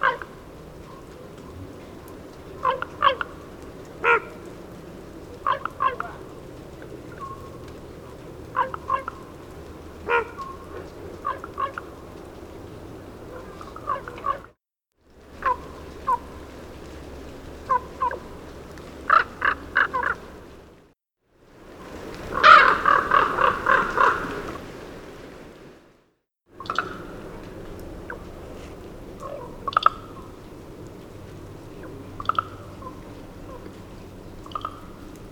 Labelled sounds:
Northern Raven (Corvus corax)
- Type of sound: call